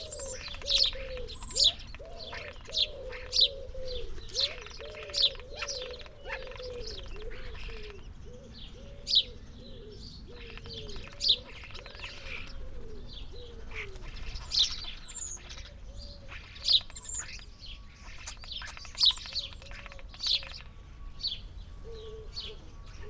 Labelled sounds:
Common Starling (Sturnus vulgaris)